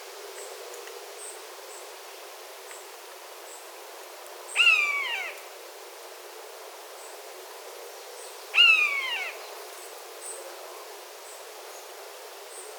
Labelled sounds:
Common Buzzard (Buteo buteo)